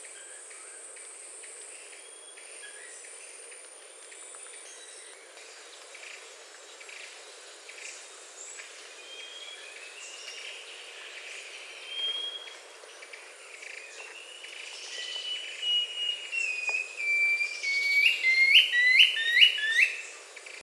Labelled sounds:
Long-tailed Woodcreeper (Deconychura longicauda)
- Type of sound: song